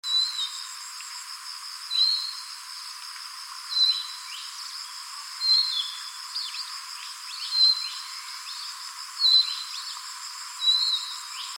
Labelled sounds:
Siberian Rubythroat (Calliope calliope)
- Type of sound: call
- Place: Tambon Nong Lom, Amphoe Hang Chat, Chang Wat Lampang, Thailand
- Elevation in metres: 260
- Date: 2016-11-20 09:00